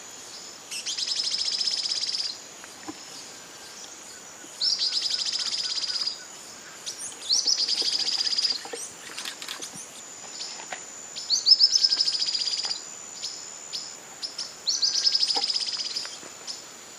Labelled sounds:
White-lored Tyrannulet (Ornithion inerme)
- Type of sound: song
- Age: adult
- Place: Ponte dos incapazes, Porto Velho, Rondônia, Brazil
- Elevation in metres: 90
- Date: 2023-08-05 8:54
- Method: in the hand